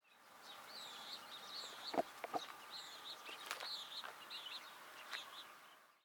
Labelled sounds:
Pallid Swift (Apus pallidus)
- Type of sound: call
- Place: Wamm Farms, Dibba Al Fujairah, Fujairah, United Arab Emirates
- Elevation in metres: 20
- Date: 2021-03-31 08:30